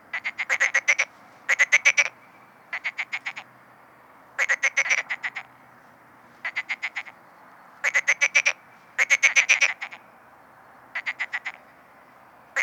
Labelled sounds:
Marsh Frog (Pelophylax ridibundus)
- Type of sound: advertisement call